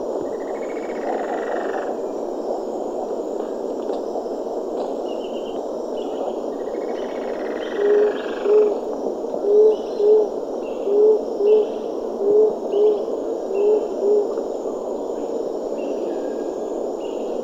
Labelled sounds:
Black-spotted Barbet (Capito niger)
- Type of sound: song